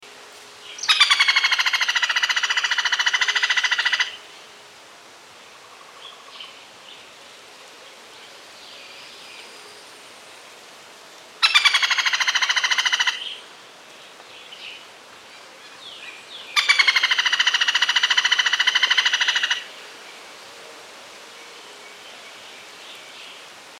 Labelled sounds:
West Indian Woodpecker (Melanerpes superciliaris)
- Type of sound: song
- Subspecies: superciliaris
- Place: Hacienda Cortina, La Guira NP, Pinar del Río, Cuba
- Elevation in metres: 120
- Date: 2015-04-09